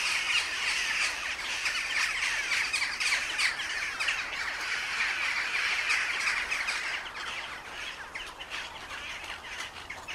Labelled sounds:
Western Cattle Egret (Bubulcus ibis)
- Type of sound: call